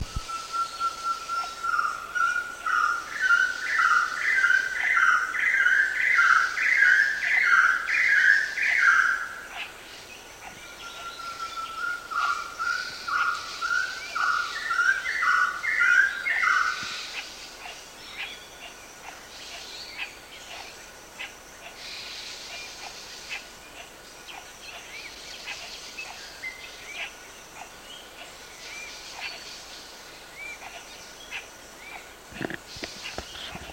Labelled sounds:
Green-legged Partridge (Tropicoperdix chloropus)
- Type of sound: song
- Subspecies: merlini
- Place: Vu Qang, Ha Tinh Province, Vietnam
- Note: Note that this taxon is often treated as a separate species - Annam PartrigePreviously published on AVoCet as AV4842. Certainty: 100%. ID determined by: not specifically indicated; recordist normally sees birds recorded and indicates if any question; similar to XC 35886 from Vietnam. GPS: Threatened Birds of Asia. Recorded 12-14 Jun 1994